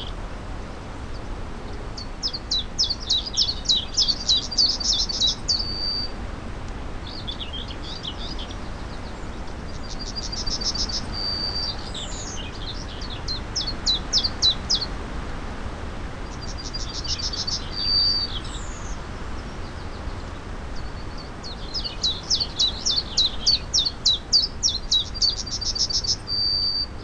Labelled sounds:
Common Chiffchaff (Phylloscopus collybita)